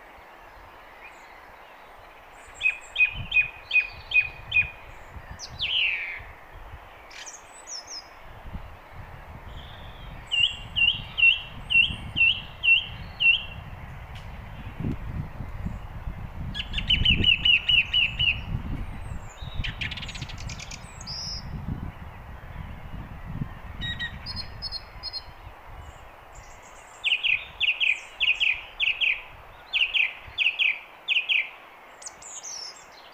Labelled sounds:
Song Thrush (Turdus philomelos)
- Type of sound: song